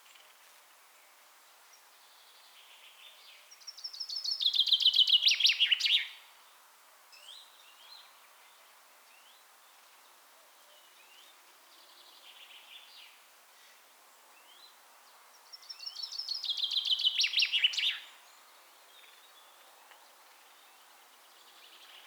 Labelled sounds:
Common Chaffinch (Fringilla coelebs)
- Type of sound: song